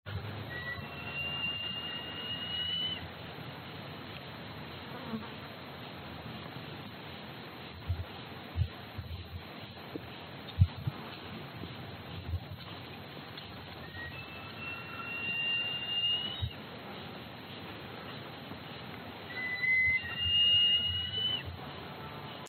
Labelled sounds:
Chaco Eagle (Buteogallus coronatus)
- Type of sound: alarm call
- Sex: male
- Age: adult
- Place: Cruzeiro da Fortaleza, Minas Gerais, Brazil
- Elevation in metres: 1100
- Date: 2022-03-31 15:00